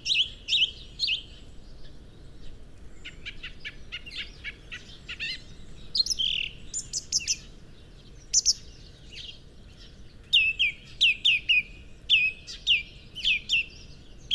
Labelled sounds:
Song Thrush (Turdus philomelos)
- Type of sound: song